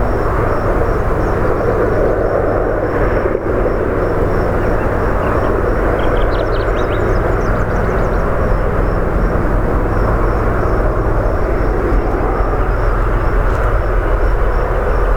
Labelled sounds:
Kirtland's Warbler (Setophaga kirtlandii)